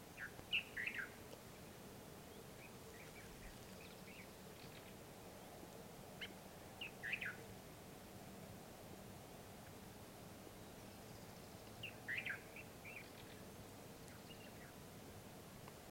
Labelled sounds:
Yemen Thrush (Turdus menachensis)
- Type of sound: call